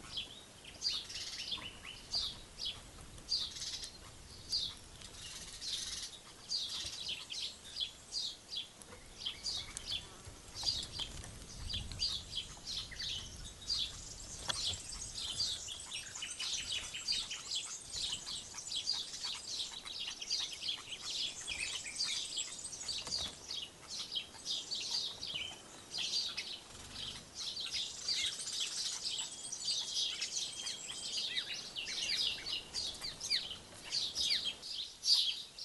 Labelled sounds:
House Sparrow (Passer domesticus)